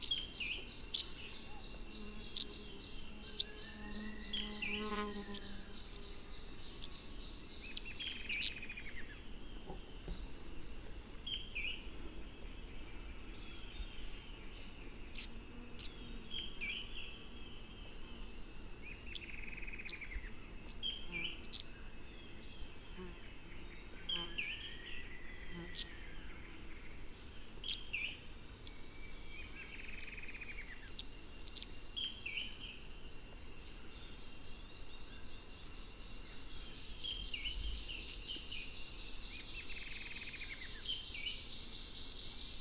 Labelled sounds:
Yellow-olive Flatbill (Tolmomyias sulphurescens)